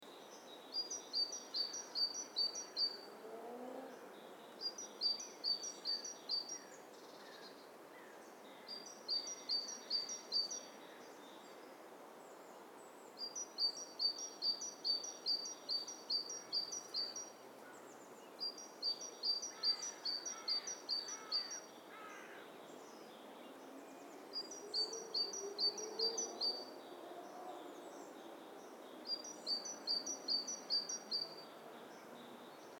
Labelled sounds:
Great Tit (Parus major)
- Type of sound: song
- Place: Auwald Bregenzerach, Bregenz, Vorarlberg, Austria
- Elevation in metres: 400
- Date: 2020-02-16